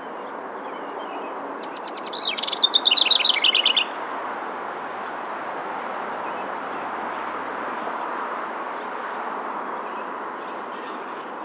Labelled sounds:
House Wren (Troglodytes aedon)